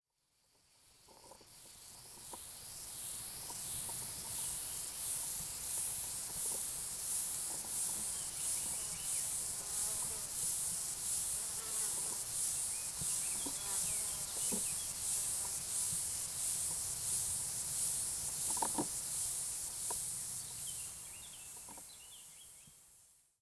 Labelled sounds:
Stripe-winged Grasshopper (Stenobothrus lineatus)
- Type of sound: calling song
- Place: San Giacomo, TE, Italy
- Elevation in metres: 1100
- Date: 2023-07-29 10:00
- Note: Several males singing in a pasture